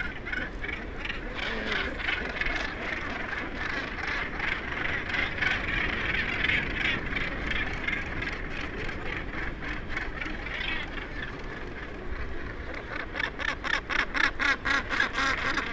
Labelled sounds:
Northern Gannet (Morus bassanus)